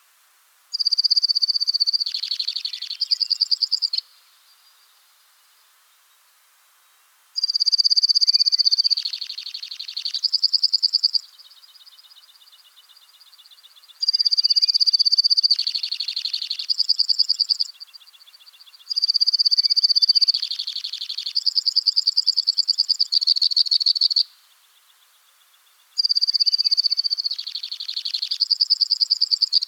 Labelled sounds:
Two-barred Crossbill (Loxia leucoptera)